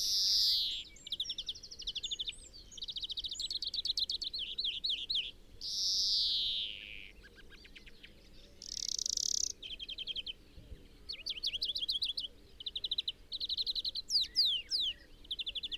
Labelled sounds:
European Greenfinch (Chloris chloris)